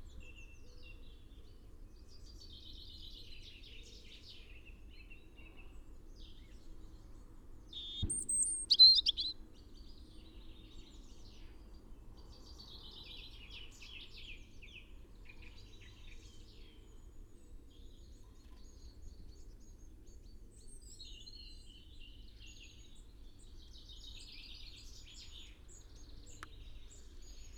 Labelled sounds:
European Robin (Erithacus rubecula)
- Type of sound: song